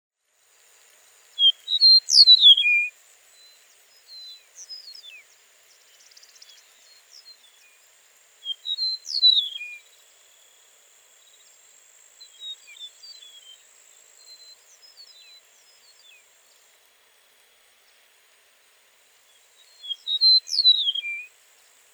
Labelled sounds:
Eastern Meadowlark (Sturnella magna)
- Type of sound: song
- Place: River Lakes Conservation Area near Viera, Brevard Co, Florida, United States
- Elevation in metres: 0
- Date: 2013-11-19 10:03